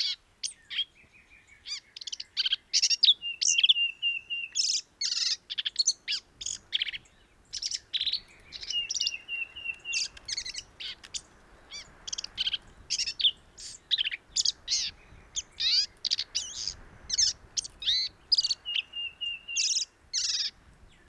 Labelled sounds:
Black-capped Vireo (Vireo atricapilla)
- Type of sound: song